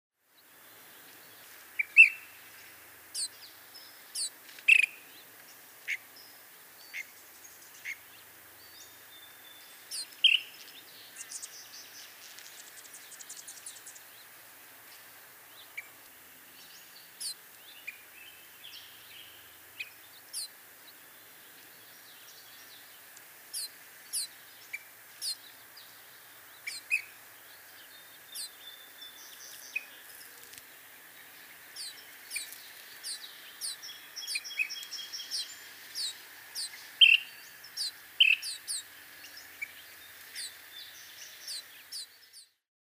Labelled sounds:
Ash-throated Flycatcher (Myiarchus cinerascens)
- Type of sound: call
- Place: Navajo Canyon Open Space Preserve, San Diego, San Diego County, California, United States
- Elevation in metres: 60
- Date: 2015-04-15 10:09